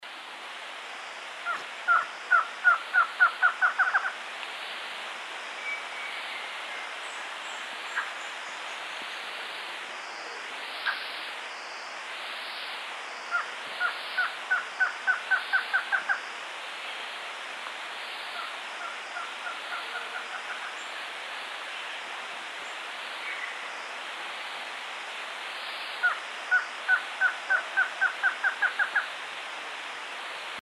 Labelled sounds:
Northern Slaty Antshrike (Thamnophilus punctatus)
- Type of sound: song
- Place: Rio Curiaú, Macapá, Amapá, Brazil
- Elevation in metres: 15
- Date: 1996-11-19 6:40
- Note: DCB 125-13